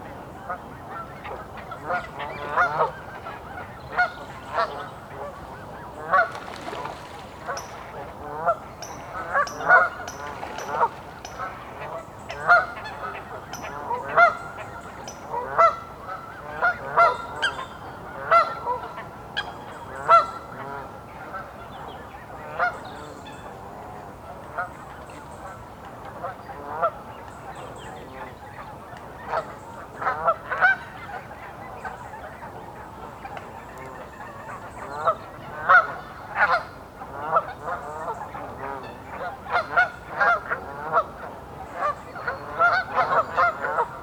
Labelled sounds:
Canada Goose (Branta canadensis)
- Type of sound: call